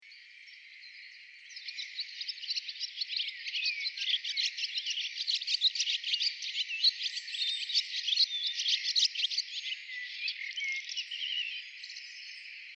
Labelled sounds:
Barn Swallow (Hirundo rustica)
- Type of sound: song
- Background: (Achtergrond: kokmeeuw)
- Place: Het Vinne, Zoutleeuw, Brabant, Belgium
- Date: 2007-05-26 06:05